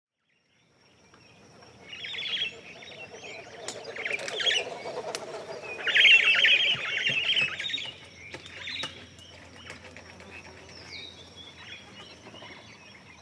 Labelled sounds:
Cape Starling (Lamprotornis nitens)
- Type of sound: call
- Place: Manyeleti Game Reserve, South Africa
- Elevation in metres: 360
- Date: 2023-09-01 07:00